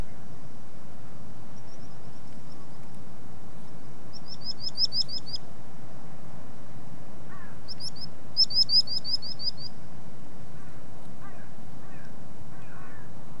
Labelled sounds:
Common Sandpiper (Actitis hypoleucos)
- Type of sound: nocturnal flight call
- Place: Derrynafinnia, County Cork, Ireland
- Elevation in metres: 0
- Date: 2021-07-22 00:00